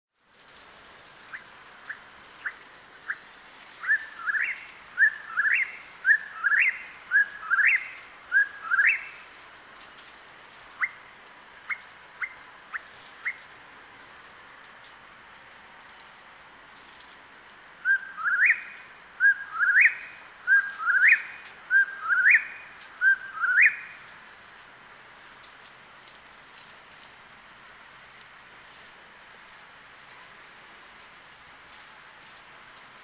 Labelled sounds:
Eastern Whip-poor-will (Antrostomus vociferus)
- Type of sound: call, song
- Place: Rotary Park, Merritt Island, Brevard County, Florida, United States
- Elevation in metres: 0
- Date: 2018-03-11 07:47
- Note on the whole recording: a pair of wintering birds